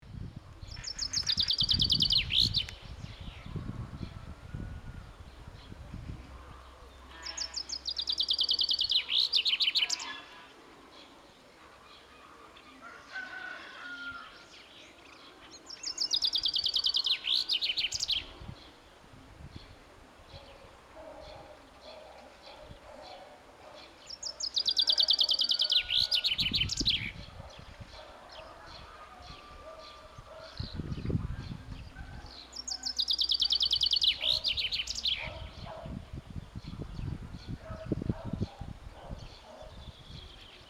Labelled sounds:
Common Chaffinch (Fringilla coelebs)
- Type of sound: song
- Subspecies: coelebs
- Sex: male
- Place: Toky, Pidvolochys'kyi district, Ternopil's'ka oblast, Ukraine
- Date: 2017-04-24 08:02
- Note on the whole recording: male singing on a pine tree